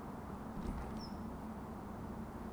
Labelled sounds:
Dunnock (Prunella modularis)
- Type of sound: nocturnal flight call
- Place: Sint-Amandsberg, Oost-Vlaanderen, Belgium
- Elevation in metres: 10
- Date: 2024-03-06 22:00